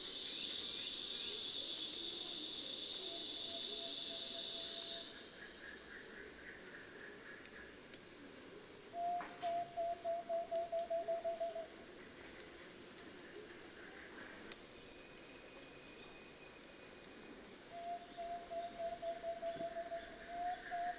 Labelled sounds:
Yellow-spotted Barbet (Buccanodon duchaillui)
- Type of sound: song